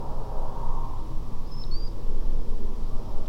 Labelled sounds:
Common Sandpiper (Actitis hypoleucos)
- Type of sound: nocturnal flight call
- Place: Copper Lane, Meath, County Meath, Ireland
- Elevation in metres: 90
- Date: 2022-07-26 01:30